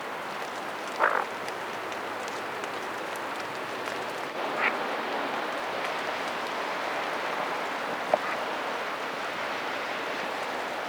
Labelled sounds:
Greater Scaup (Aythya marila)
- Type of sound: alarm call, begging call
- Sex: female
- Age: juvenile
- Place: Reykjavík, Capital Region, Iceland
- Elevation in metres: 0
- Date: 2018-07-13 16:00